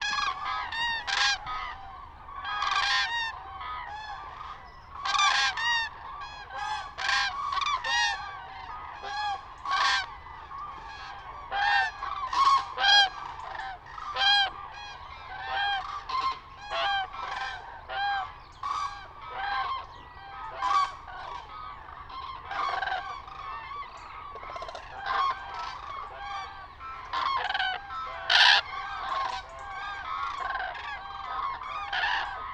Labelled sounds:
Common Crane (Grus grus)
- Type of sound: call, flight call
- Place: Vega de Toledo (near La Puebla de Montalbán), Toledo, Castile-La Mancha, Spain
- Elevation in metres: 420
- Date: 2023-11-23 12:00
- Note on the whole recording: Cranes fly to the feeder